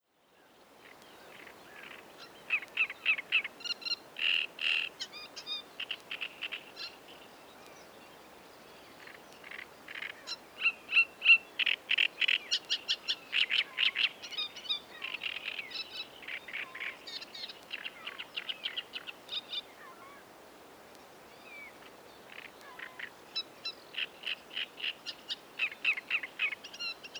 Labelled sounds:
Great Reed Warbler (Acrocephalus arundinaceus)
- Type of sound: song
- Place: Piirumi, Häädemeeste Parish, Pärnu maakond, Estonia
- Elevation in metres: 0
- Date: 2022-06-23 08:00